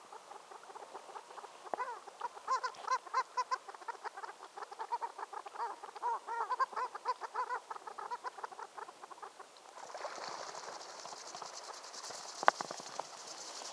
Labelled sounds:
Long-tailed Duck (Clangula hyemalis)
- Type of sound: alarm call, call, flight call, song
- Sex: male
- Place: Westfjords Region, Iceland
- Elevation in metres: 280
- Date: 2018-07-24 07:30